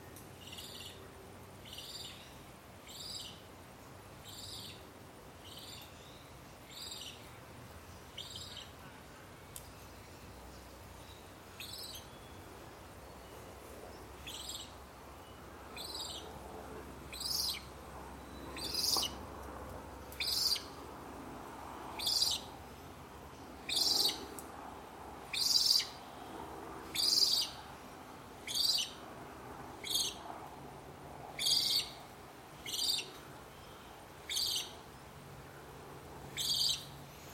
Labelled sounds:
Australian White Ibis (Threskiornis molucca)
- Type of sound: begging call
- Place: Royal Botanic Gardens (near Sydney), Council of the City of Sydney, New South Wales, Australia
- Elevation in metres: 10
- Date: 2019-04-07 11:00
- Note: Begging call of single juvenile to parent, both in nest 10 ft from ground